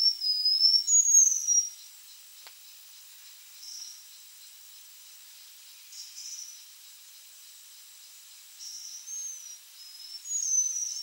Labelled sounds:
Rufous-browed Flycatcher (Anthipes solitaris)
- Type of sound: song